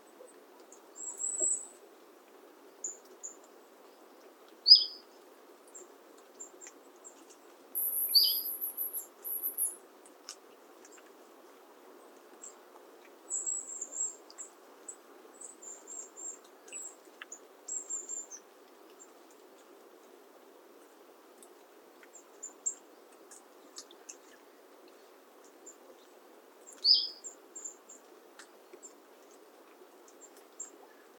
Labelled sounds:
Common Firecrest (Regulus ignicapilla)